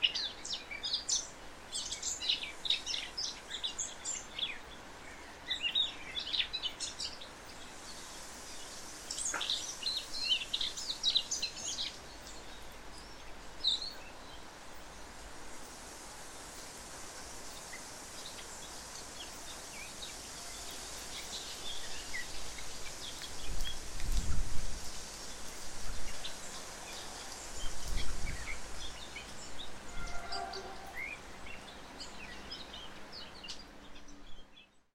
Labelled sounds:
Eurasian Blackcap (Sylvia atricapilla)
- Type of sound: subsong